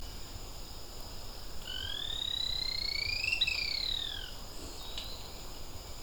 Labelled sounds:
White-crested Spadebill (Platyrinchus platyrhynchos)
- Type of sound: song
- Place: Moises trail, Sao Gabriel da Cachoeira, Amazonas, Brazil
- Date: 2006-07-21 08:00
- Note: ID certainty 100%. (Archiv. tape 393 side A track 1 seq. B)